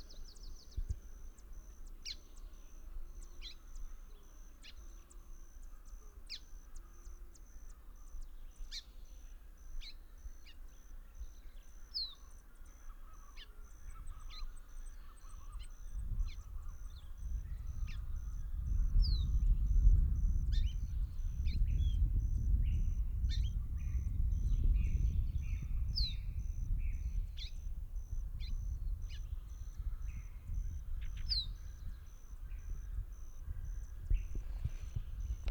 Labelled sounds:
Morelet's Seedeater (Sporophila morelleti)
- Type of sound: call
- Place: Cayo; Mountain Pine Ridge Forest Reserve, Cooma Cairn Road, Belize
- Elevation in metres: 535
- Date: 2016-05-11 06:00
- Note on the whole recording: Sparse, open pine forest with dense understory. Field Number: BZ2016 JRS 040